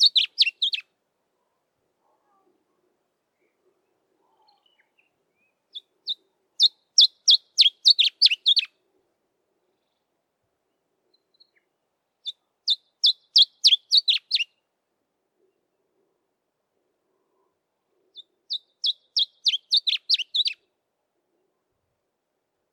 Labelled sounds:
Cape Bunting (Emberiza capensis)
- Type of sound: song